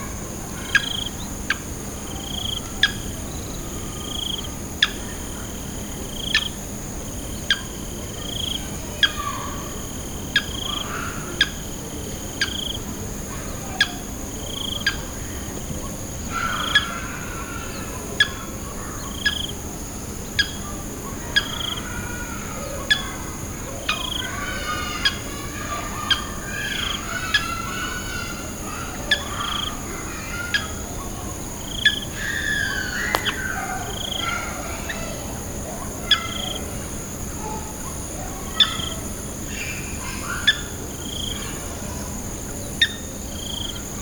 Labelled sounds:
White-breasted Waterhen (Amaurornis phoenicurus)
- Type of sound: call